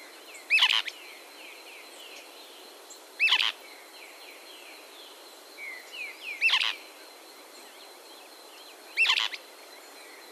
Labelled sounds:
Highland Elaenia (Elaenia obscura)
- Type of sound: song